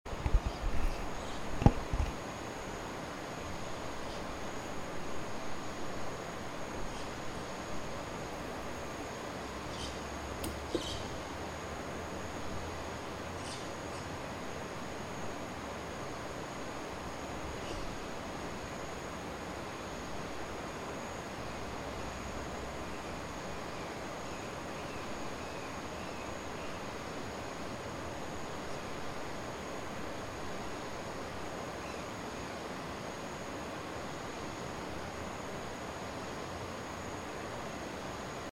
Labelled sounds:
White-crowned Parrot (Pionus senilis)
- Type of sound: call
- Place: The Lodge at Pico Bonito, El Pino, Atlantida, Honduras
- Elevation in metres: 120
- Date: 2014-10-15 08:30